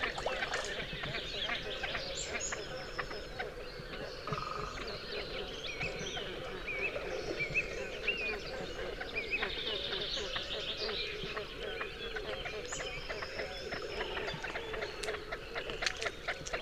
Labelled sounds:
Great Crested Grebe (Podiceps cristatus)
- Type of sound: song